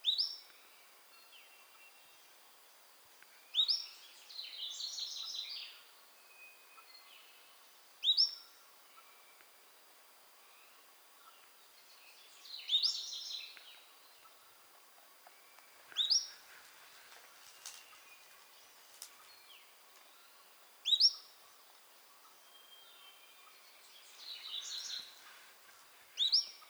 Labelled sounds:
Cordilleran Flycatcher (Empidonax occidentalis)
- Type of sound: song